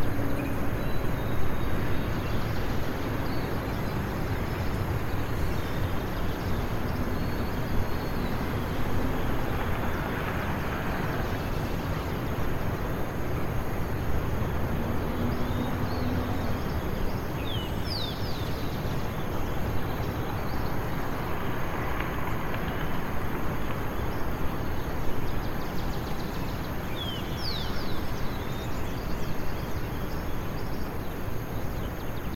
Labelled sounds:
Rufous-collared Sparrow (Zonotrichia capensis)
- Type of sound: song